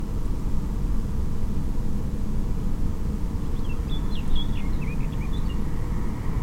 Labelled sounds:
Eurasian Blackcap (Sylvia atricapilla)
- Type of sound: nocturnal flight call
- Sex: male
- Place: Moeskroen, Henegouwen, Waals Gewest, Belgium
- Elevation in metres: 40
- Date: 2020-05-16 02:00